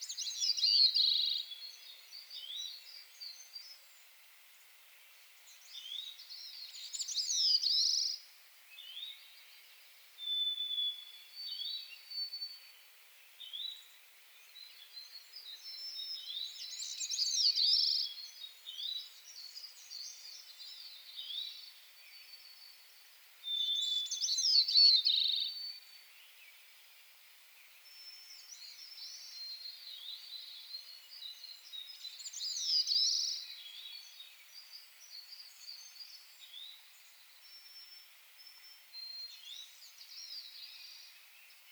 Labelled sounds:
Bicknell's Thrush (Catharus bicknelli)
- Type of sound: song